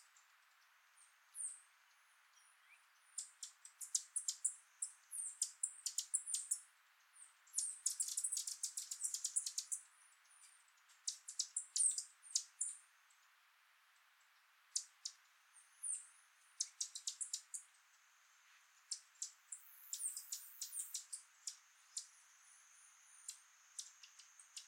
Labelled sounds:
Ashy-throated Bush Tanager (Chlorospingus canigularis)
- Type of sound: song